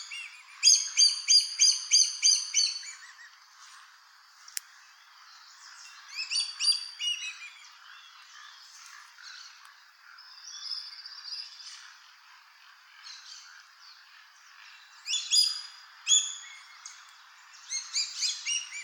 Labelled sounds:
Common Black Hawk (Buteogallus anthracinus)
- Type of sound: song